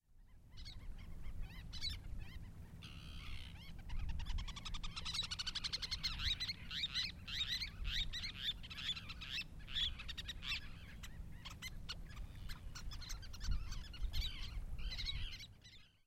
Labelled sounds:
Saunders's Tern (Sternula saundersi)
- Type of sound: call, flight call
- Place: Lulu Island, Abu Dhabi, United Arab Emirates
- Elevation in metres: 0
- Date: 2015-04-18 09:00
- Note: Two adults perched on a beach allowed very close approach alongside a small group of White-cheeked Terns. They were resolutely silent until three other birds flew in, one calling and landing, with a burst of calling from 0:04 alongside the original two. All birds flew soon afterwards. Although it is very difficult to distinguish Saunders's from Little Tern in Arabian Gulf waters, all birds seen were full breeding plumaged adults showing a full suite of Saunders's characters